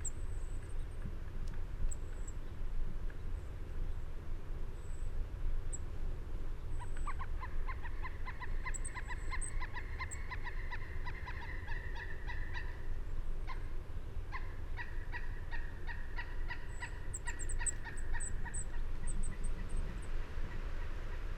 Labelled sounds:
Golden-crowned Kinglet (Regulus satrapa)
- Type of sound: call